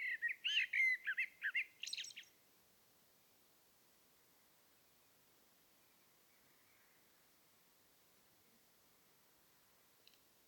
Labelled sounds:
Common Blackbird (Turdus merula)
- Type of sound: song